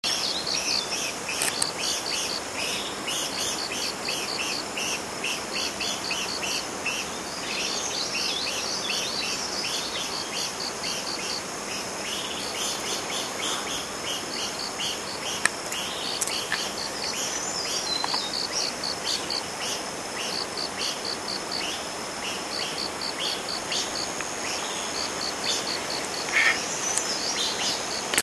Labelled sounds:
Horsfield's Babbler (Malacocincla sepiaria)
- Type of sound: alarm call
- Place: Pronojiwo, Kabupaten Lumajang, Jawa Timur, Indonesia
- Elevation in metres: 900
- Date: 2016-12-20 09:30